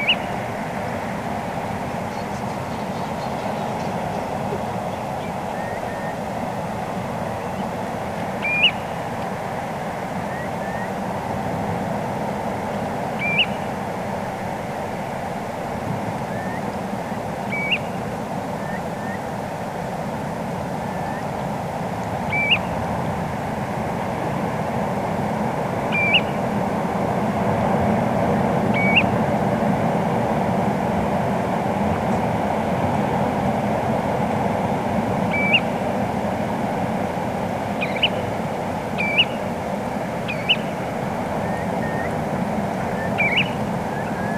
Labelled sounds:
Common Ringed Plover (Charadrius hiaticula)
- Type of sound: nocturnal flight call